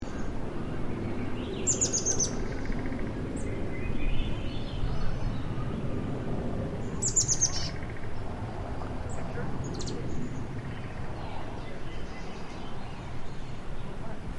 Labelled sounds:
Chestnut-backed Chickadee (Poecile rufescens)
- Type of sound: call
- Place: San Pedro Valley Park, Pacifica, San Mateo Cty, California, United States
- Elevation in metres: 50
- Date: 2012-06-25 10:53
- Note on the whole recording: various call types given